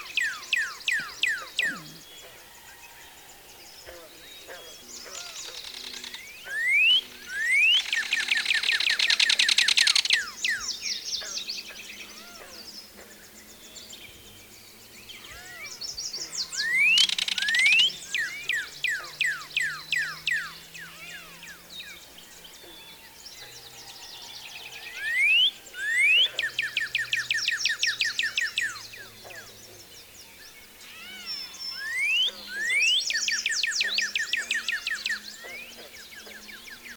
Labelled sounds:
Northern Cardinal (Cardinalis cardinalis)
- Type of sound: song